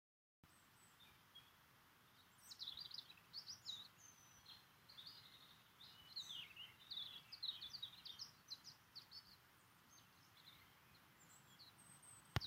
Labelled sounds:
European Robin (Erithacus rubecula)
- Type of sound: song
- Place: Castel Focognano (near Pretella), Provincia di Arezzo, Toscana, Italy
- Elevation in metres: 550
- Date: 2021-02-21 16:30